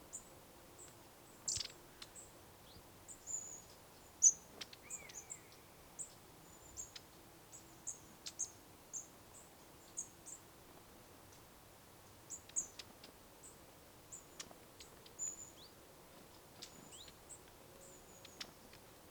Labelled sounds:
Long-tailed Tit (Aegithalos caudatus)